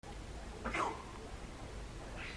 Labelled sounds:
Northern Bald Ibis (Geronticus eremita)
- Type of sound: call
- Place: frontera, cádiz, andalucía, Spain
- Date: 2017-03-01